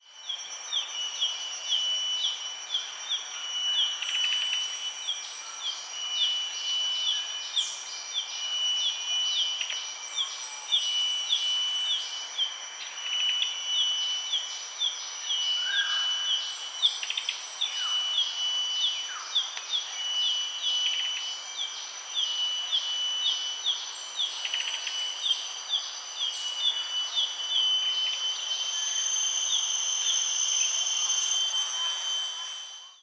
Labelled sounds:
Green-backed Flycatcher (Ficedula elisae)
- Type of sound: call
- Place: Bukit Timah Nature Reserve, Singapore
- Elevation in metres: 40
- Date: 2021-03-13 12:00